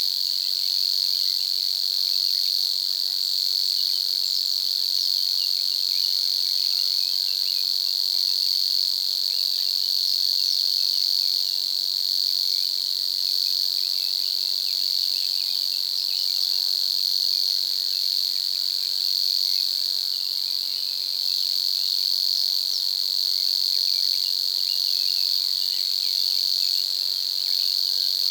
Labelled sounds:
Savi's Warbler (Locustella luscinioides)